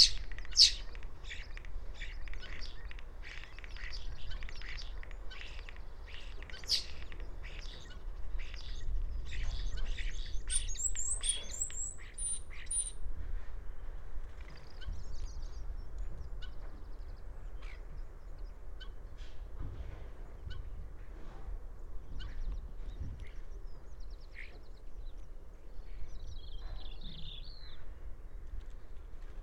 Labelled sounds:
Common Starling (Sturnus vulgaris)